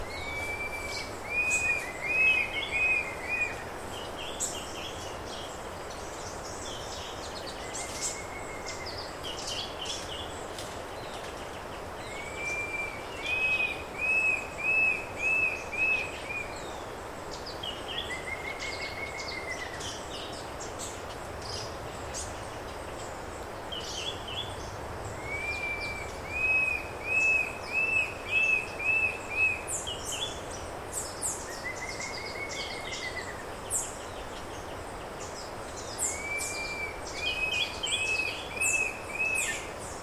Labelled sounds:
Tufted Antshrike (Mackenziaena severa)
- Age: juvenile
- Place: Ubatuba, São Paulo, Brazil
- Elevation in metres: 60
- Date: 2015-06-21 15:00
- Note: No modification. A Tufted Antshrike, probably immature male was heard and seen singing in the Angelim Rainforest